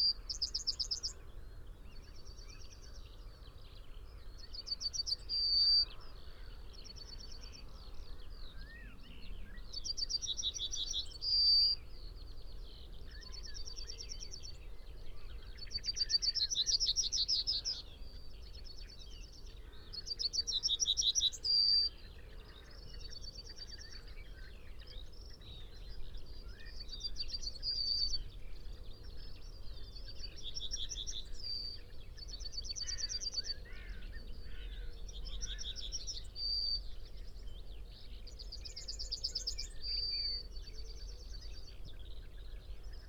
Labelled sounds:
Yellowhammer (Emberiza citrinella)
- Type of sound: song